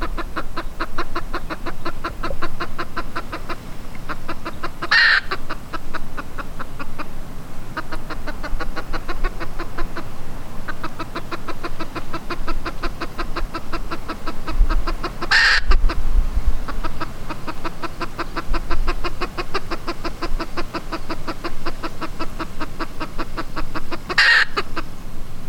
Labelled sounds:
Red Junglefowl (Gallus gallus)
- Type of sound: call